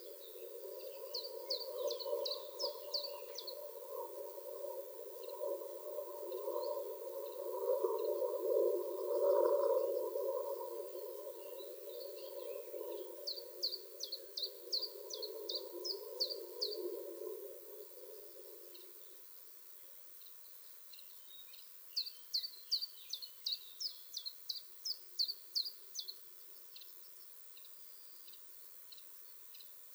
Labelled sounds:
Common Chiffchaff (Phylloscopus collybita)